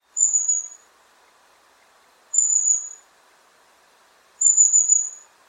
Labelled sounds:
Long-tailed Tit (Aegithalos caudatus)
- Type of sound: call
- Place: Margem do Rio Minho, Vila Nova de Cerveira, Viana do Castelo, Portugal
- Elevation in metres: 0
- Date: 2023-04-22 13:50